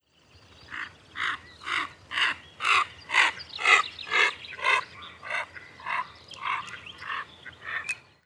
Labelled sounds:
Common Goldeneye (Bucephala clangula)
- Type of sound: flight call
- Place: Ratuträsket, Robertsfors Ö, Robertsfors Municipality, Västerbotten County, Sweden
- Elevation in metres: 20
- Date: 2022-04-24 23:00